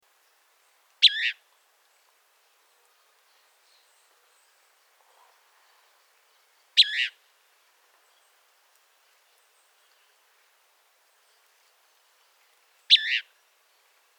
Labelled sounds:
Lesser Elaenia (Elaenia chiriquensis)
- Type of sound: call
- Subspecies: albivertex
- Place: Morro de Calzada, San Martin, Peru
- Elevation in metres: 850
- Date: 2009-12-21 13:00